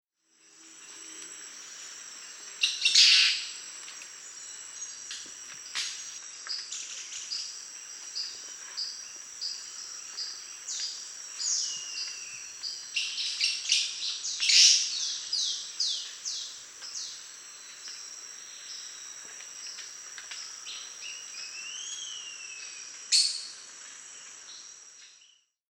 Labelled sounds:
Red-capped Manakin (Ceratopipra mentalis)
- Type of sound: call, display calls
- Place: Esquinas lodge, Piedras Blancas NP, Puntarenas, Costa Rica
- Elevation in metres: 100
- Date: 2010-03-20 08:10